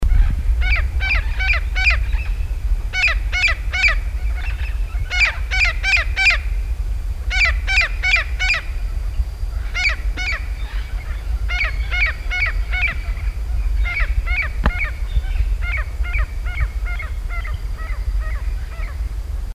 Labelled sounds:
Scaly-naped Amazon (Amazona mercenarius)
- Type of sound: flight call
- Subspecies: mercenarius
- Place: Sta Cruz: Camino a Locotal, 2.9 km NNE Mirador de Siberia, Bolivia
- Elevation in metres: 2230
- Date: 2023-01-27 18:07